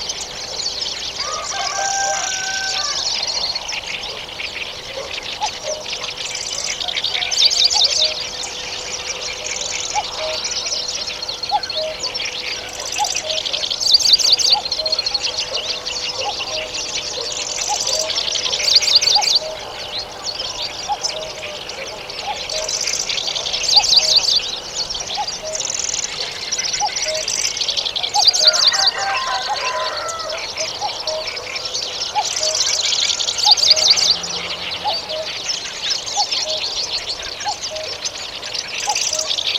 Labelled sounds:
Pallas's Grasshopper Warbler (Helopsaltes certhiola)